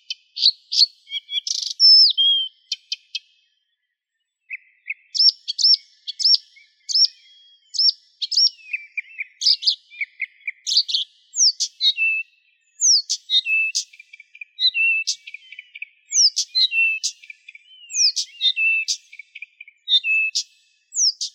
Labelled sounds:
Blyth's Reed Warbler (Acrocephalus dumetorum)
- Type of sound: song